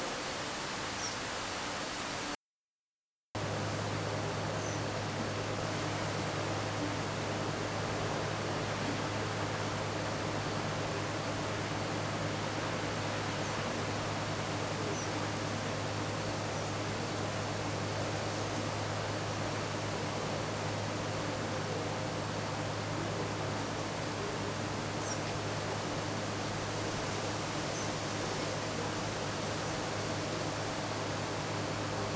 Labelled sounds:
European Pied Flycatcher (Ficedula hypoleuca)
- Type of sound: flight call
- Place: Santa Maria, Mato Santo Espírito(near Tavira), Tavira, Faro, Portugal
- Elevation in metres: 30
- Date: 2019-09-20 01:53